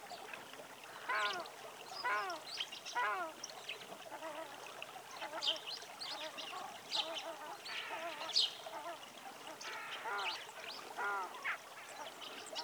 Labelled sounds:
Ruddy Shelduck (Tadorna ferruginea)
- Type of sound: flight call
- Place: Khurkh Bird Ringing Station, Binder, Khentii, Mongolia
- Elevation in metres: 1100
- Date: 2018-09-18 08:00